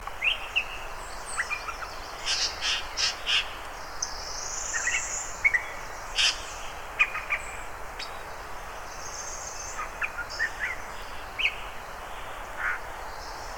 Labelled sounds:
Yellow-breasted Chat (Icteria virens)
- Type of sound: song
- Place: Devil Den's SP, AR, United States
- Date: 1999-04-23 07:00
- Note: ID certainty 100%. (Archiv. tape 74 side B track 46 seq. A)